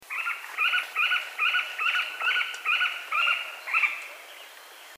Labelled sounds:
Crested Quetzal (Pharomachrus antisianus)
- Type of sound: call
- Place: Abra Maruncunca, Puno, Peru
- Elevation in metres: 2050
- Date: 2009-11-08 16:50